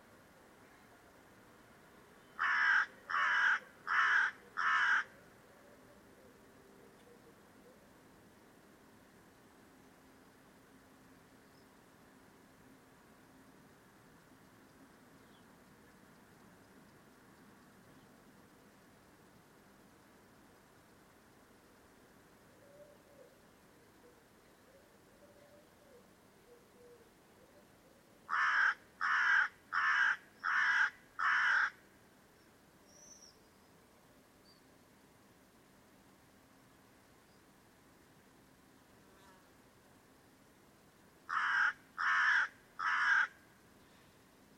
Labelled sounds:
Hooded Crow (Corvus cornix)
- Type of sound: call